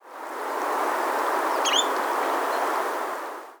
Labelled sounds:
Spotted Redshank (Tringa erythropus)
- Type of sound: flight call
- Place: Gmina Rydzyna (near Dąbcze), leszczyński, wielkopolskie, Poland
- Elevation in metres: 90
- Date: 2019-08-19 11:50
- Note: Water reservoir, high pass filter 300 Hz 48 dB, ZOOM H1n